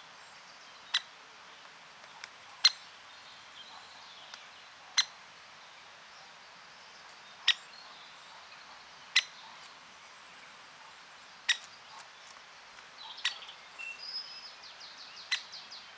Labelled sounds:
Great Spotted Woodpecker (Dendrocopos major)
- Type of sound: call